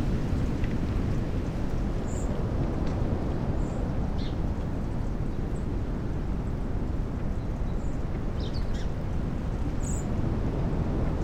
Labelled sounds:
Eurasian Tree Sparrow (Passer montanus)